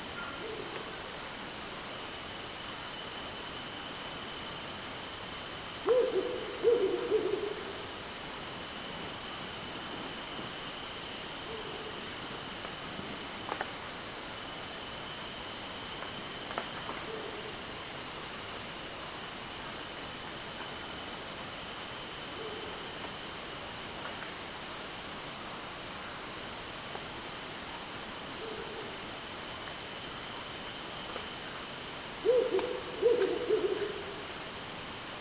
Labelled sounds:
African Wood Owl (Strix woodfordii)
- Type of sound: call